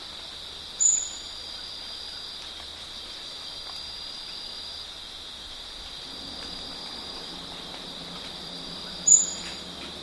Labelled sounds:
Buff-throated Saltator (Saltator maximus)
- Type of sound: call
- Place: Affluente area, San Martin, Peru
- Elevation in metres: 1200
- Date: 2014-05-17 09:30